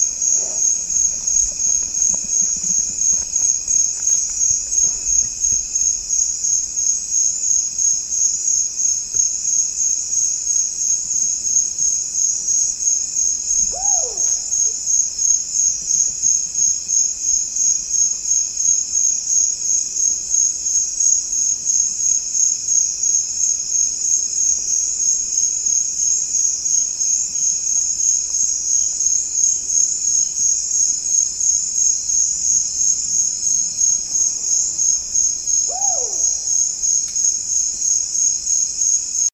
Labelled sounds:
Black-and-white Owl (Strix nigrolineata)
- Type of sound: call